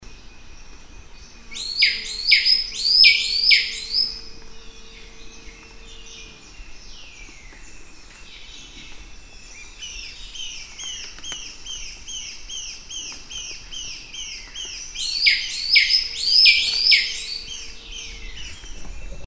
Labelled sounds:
Cinnamon-vented Piha (Lipaugus lanioides)
- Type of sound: song
- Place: Boa Nova, BA - wet forest, Brazil
- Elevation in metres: 700
- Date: 2002-07-23 10:36
- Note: humid forest - in canopy